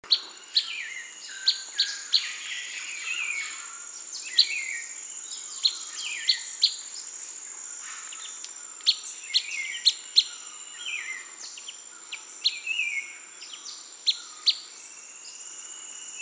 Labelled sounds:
Blackish Pewee (Contopus nigrescens)
- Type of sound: call
- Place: Serra dos Carajás. Águas Claras, Brazil
- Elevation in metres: 550
- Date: 2002-02-01 12:55
- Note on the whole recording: ssp. presumed by location. Terra firme forest. Natural calls of bird 20-25m above mic, sallying for insects and returning to same perch